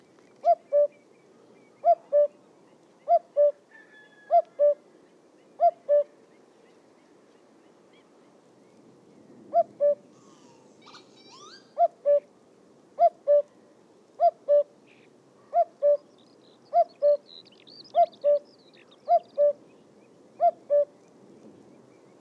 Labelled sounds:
Common Cuckoo (Cuculus canorus)
- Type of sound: song
- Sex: male
- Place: Arrondissement des Sables-d'Olonne (near La Barre-de-Monts), Vendée, Pays de la Loire, La Petite Taillée, France
- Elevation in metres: 0
- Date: 2021-04-18 18:52